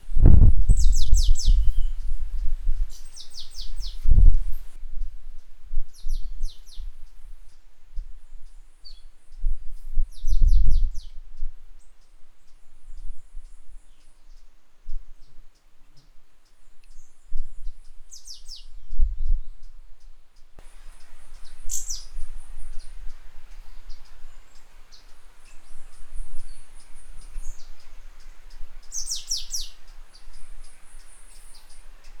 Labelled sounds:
Black-faced Grosbeak (Caryothraustes poliogaster)
- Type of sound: song
- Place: Río Mulaba, Santa Fe, Provincia de Veraguas, Panama
- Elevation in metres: 340
- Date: 2019-02-21 10:46
- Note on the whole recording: A different group from the birds recorded in XC459971 and XC459973